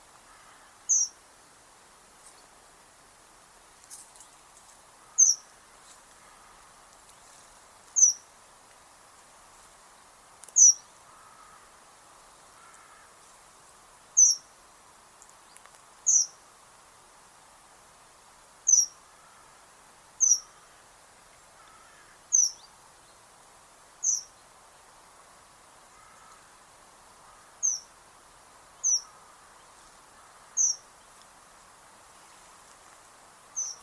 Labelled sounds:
Dunnock (Prunella modularis)
- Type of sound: call
- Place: Pinhal da Gelfa (near Vila Praia de Âncora), Caminha, Viana do Castelo, Portugal
- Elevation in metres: 10
- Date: 2021-11-13 11:32